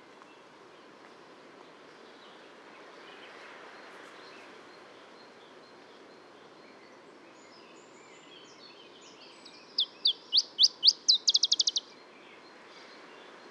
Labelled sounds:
Iberian Chiffchaff (Phylloscopus ibericus)
- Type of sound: song